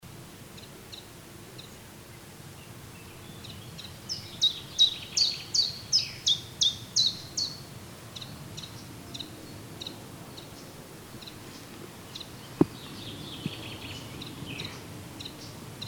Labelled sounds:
Common Chiffchaff (Phylloscopus collybita)
- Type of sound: song
- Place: Forêt de Chizé, Poitou Charentes, France
- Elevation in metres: 93
- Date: 2010-07-19 05:45